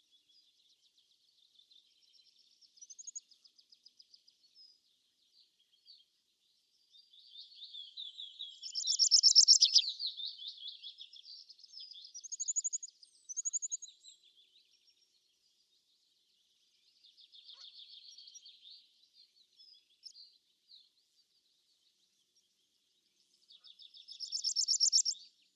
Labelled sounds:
Tree Pipit (Anthus trivialis)